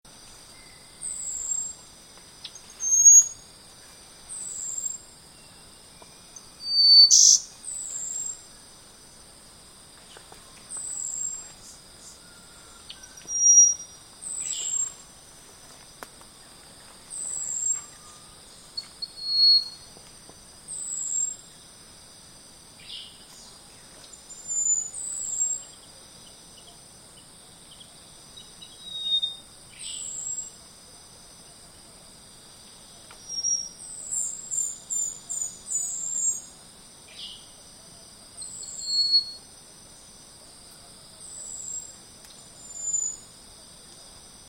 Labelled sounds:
Rufous-headed Tailorbird (Phyllergates heterolaemus)
- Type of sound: call, song
- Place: Mindanao; Mt. Kitanglad, Philippines
- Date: 2010-04-15
- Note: Previously published on AVoCet as AV10574. Certainty: 100%. ID determined by: not specifically indicated; recordist normally sees birds recorded and indicates if any question; matches XC cuts. GPS: estimate from Google Earth